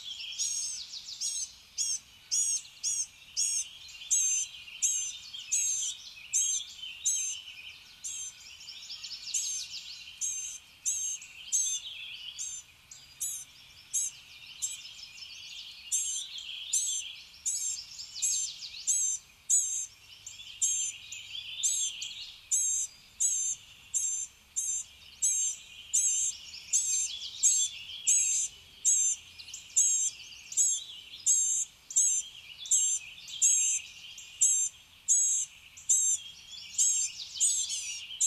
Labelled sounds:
Blue-grey Gnatcatcher (Polioptila caerulea)
- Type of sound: song